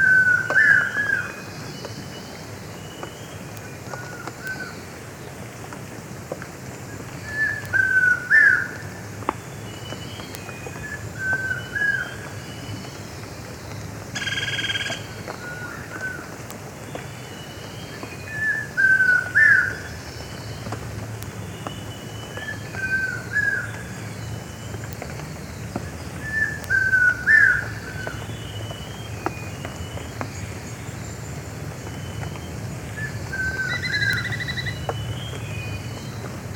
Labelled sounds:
Chestnut-crowned Antpitta (Grallaria ruficapilla)
- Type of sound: song